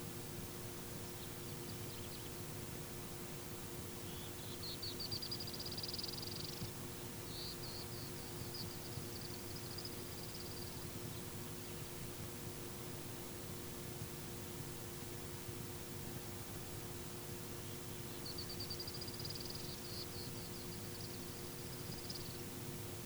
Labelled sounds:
Many-striped Canastero (Asthenes flammulata)
- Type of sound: song